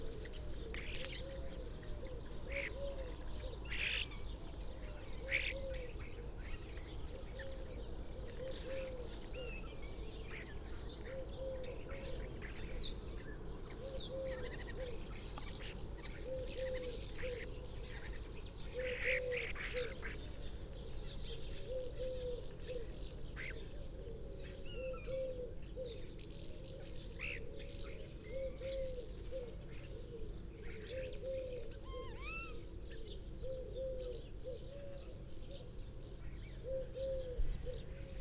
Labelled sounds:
Common Starling (Sturnus vulgaris)
- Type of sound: call
- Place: Ryedale District (near Helperthorpe), North Yorkshire, England, United Kingdom
- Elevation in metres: 80
- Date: 2017-08-30 08:14